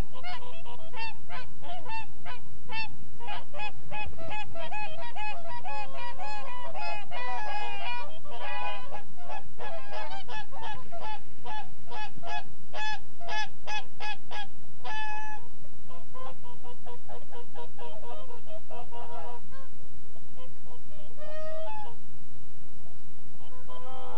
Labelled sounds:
Whooper Swan (Cygnus cygnus)
- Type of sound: nocturnal flight call